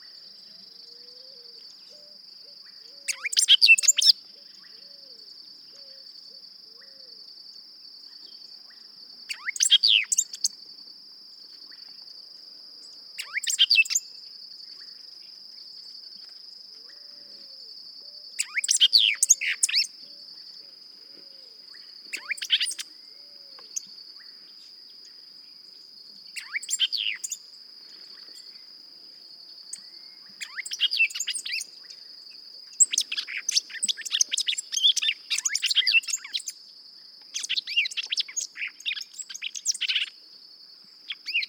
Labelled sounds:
Green-chinned Euphonia (Euphonia chalybea)
- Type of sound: song